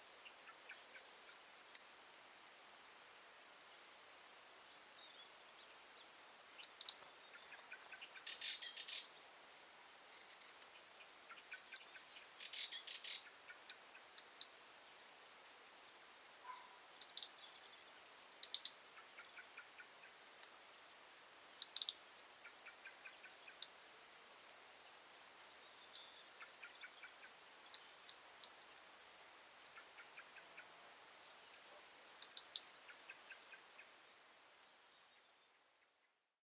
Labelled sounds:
European Robin (Erithacus rubecula)
- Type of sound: call